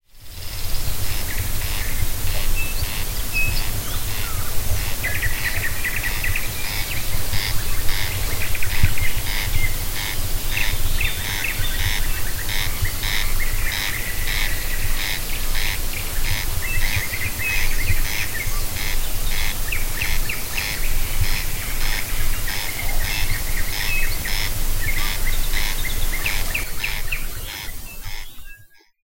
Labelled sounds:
Corn Crake (Crex crex)
- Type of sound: song
- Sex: male
- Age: adult
- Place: Borgholm Municipality, Kalmar County, Sweden
- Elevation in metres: 75
- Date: 2022-06-10 00:30